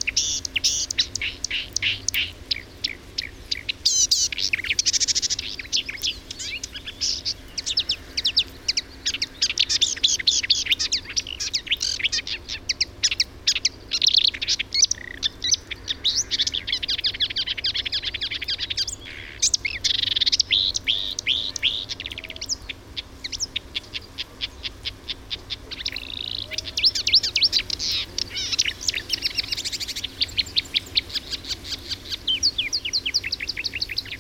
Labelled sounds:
Marsh Warbler (Acrocephalus palustris)
- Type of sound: song